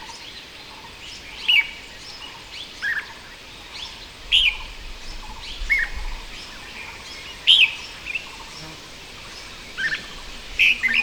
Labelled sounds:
Red-whiskered Bulbul (Pycnonotus jocosus)
- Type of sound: song